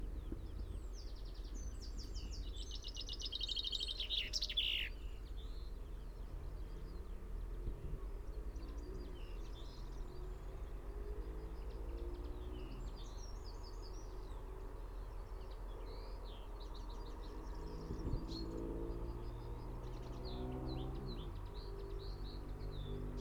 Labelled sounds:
Common Chaffinch (Fringilla coelebs)
- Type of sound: song
- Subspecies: coelebs
- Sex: male
- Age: adult
- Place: Ryedale District (near Helperthorpe), North Yorkshire, England, United Kingdom
- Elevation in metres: 130
- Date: 2021-03-31 07:54